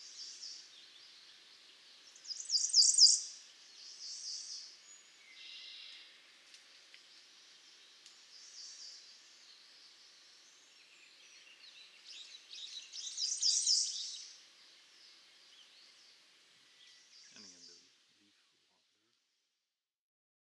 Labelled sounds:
Ijima's Leaf Warbler (Phylloscopus ijimae)
- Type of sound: song